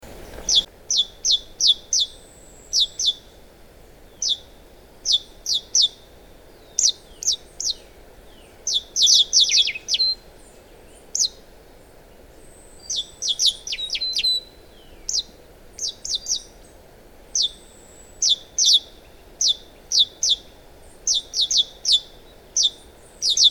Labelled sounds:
Apo Myna (Goodfellowia miranda)
- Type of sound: call
- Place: Mount Kitanglad, Mindanao, Philippines
- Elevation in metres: 2500
- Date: 2001-02-12 12:41
- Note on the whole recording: Flock of six birds, same as previously uploaded